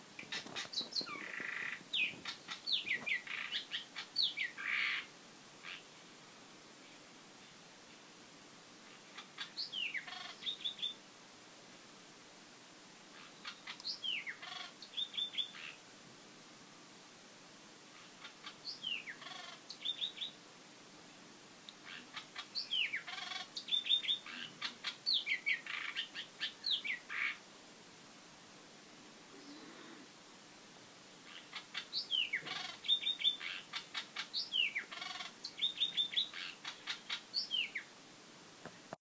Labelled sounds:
Short-toed Rock Thrush (Monticola brevipes)